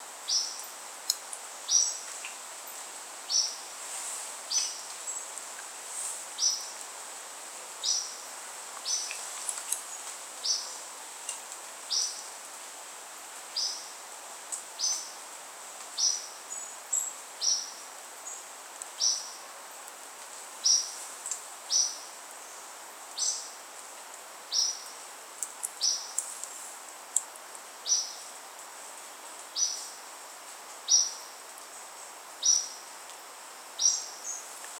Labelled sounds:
Acadian Flycatcher (Empidonax virescens)
- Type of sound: call
- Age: adult
- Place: Finca la Leona, Planadas, Tolima, Colombia
- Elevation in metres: 1600
- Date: 2023-01-21 14:20